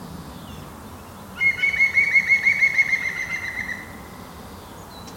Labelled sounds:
Iberian Green Woodpecker (Picus sharpei)
- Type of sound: song
- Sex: male
- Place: Parque Urbano de S. Lourenço, São Vicente (near Abrantes), Abrantes, Santarém, Portugal
- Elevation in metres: 120
- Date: 2016-02-07 09:30